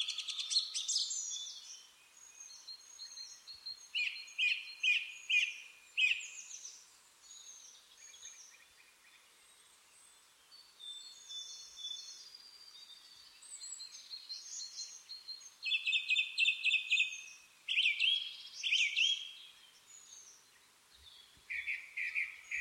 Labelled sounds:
Song Thrush (Turdus philomelos)
- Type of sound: song